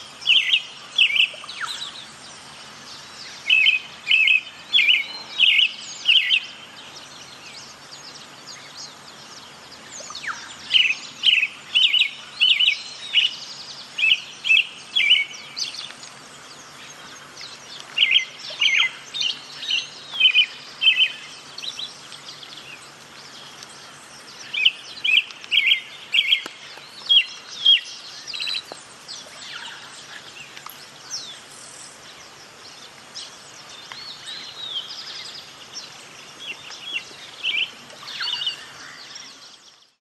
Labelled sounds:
Black-billed Thrush (Turdus ignobilis)
- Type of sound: song